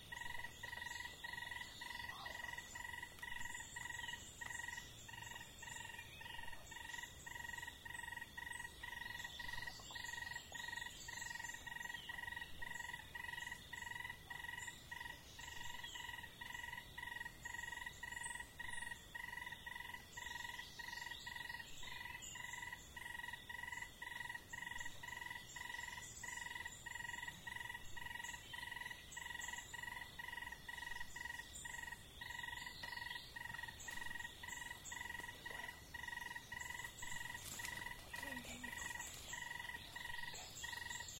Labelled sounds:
Tatama Tapaculo (Scytalopus alvarezlopezi)
- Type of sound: song